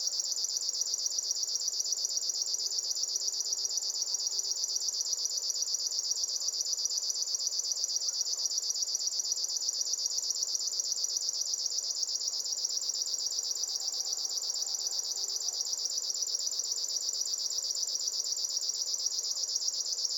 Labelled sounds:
River Warbler (Locustella fluviatilis)
- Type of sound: song